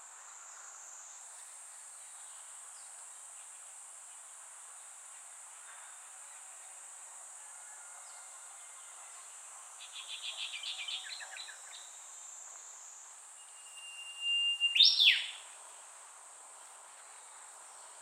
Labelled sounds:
Brown-flanked Bush Warbler (Horornis fortipes)
- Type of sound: song